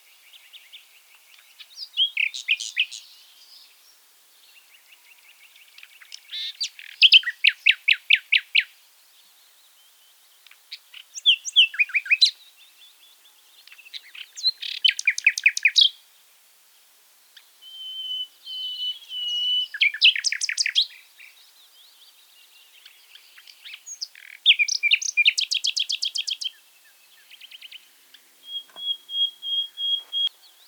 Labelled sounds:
Common Nightingale (Luscinia megarhynchos)
- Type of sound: song